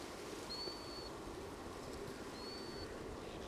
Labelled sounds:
Common Sandpiper (Actitis hypoleucos)
- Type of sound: call
- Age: adult
- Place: Bréhal, Manche, Normandie, France
- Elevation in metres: 0
- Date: 2023-05-03 17:16